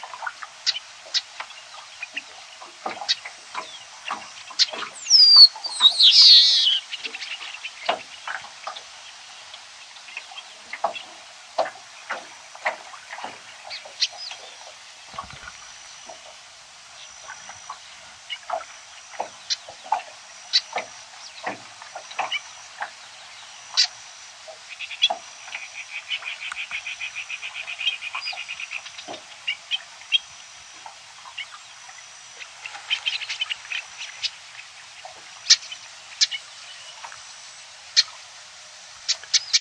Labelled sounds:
Yellow-hooded Blackbird (Chrysomus icterocephalus)